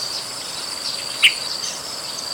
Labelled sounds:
Yellow-vented Bulbul (Pycnonotus goiavier)
- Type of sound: call
- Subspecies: jambu
- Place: Tambon Bang Kacha, Amphoe Mueang Chanthaburi, Chang Wat Chanthaburi, Thailand
- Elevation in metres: 0
- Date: 2019-08-19 09:45